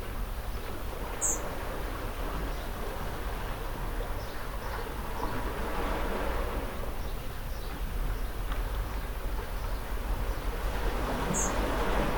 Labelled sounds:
Mediterranean Flycatcher (Muscicapa tyrrhenica)
- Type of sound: call